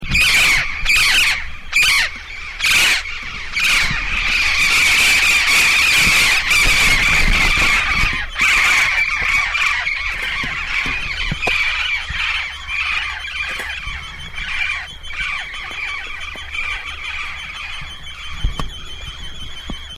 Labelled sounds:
Yellow-faced Parrot (Alipiopsitta xanthops)
- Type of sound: song
- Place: Cristalina, Goiás, Brazil
- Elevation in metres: 980
- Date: 2009-09-13 05:50
- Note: Bando em dezenas, voando do pouso para a chapada - Córrego Cristal, Cristalina-Goiás